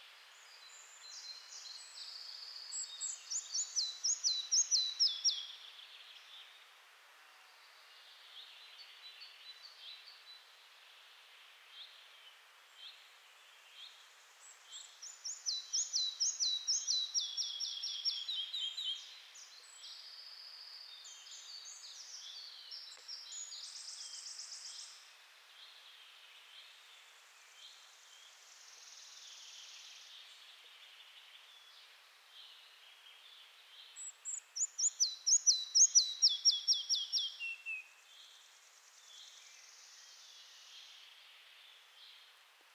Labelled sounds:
Red-breasted Flycatcher (Ficedula parva)
- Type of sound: song